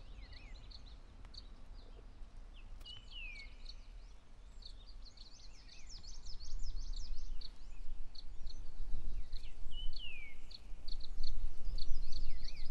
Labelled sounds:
Buff-throated Warbler (Phylloscopus subaffinis)
- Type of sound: call